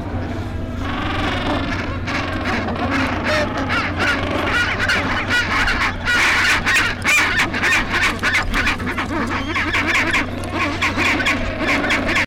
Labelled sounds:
Gentoo Penguin (Pygoscelis papua)